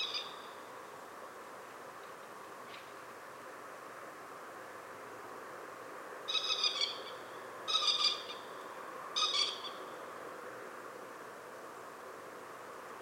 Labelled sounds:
Common Moorhen (Gallinula chloropus)
- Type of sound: flight call